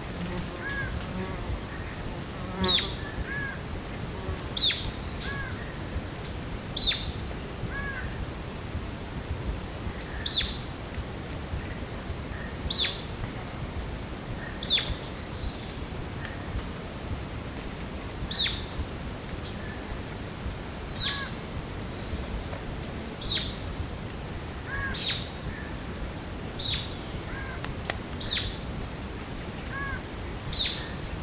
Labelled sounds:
Buff-browed Foliage-gleaner (Syndactyla rufosuperciliata)
- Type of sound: call